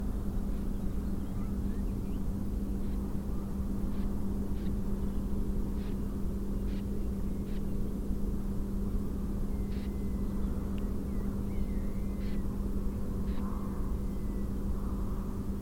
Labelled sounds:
Common Snipe (Gallinago gallinago)
- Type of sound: nocturnal flight call
- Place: Great Britain, North Yorkshire, England, United Kingdom
- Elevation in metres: 30
- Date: 2021-05-07 01:30